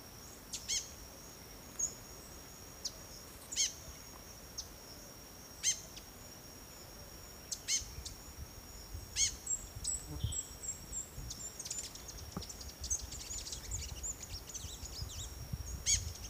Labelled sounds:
Guira Tanager (Hemithraupis guira)
- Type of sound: call